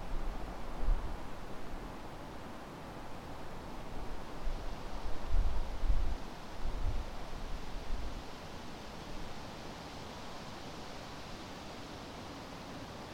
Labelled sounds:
Tawny Owl (Strix aluco)
- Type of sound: song